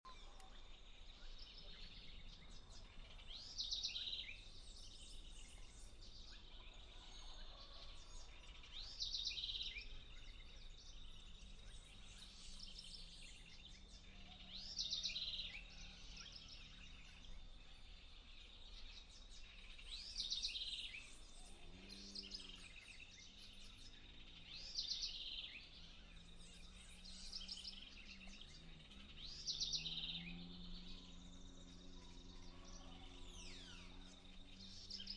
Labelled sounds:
House Wren (Troglodytes aedon)
- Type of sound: song
- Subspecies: rex
- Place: Nor Yungas, Departamento de La Paz, Bolivia
- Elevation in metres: 1600
- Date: 2016-09-17 06:30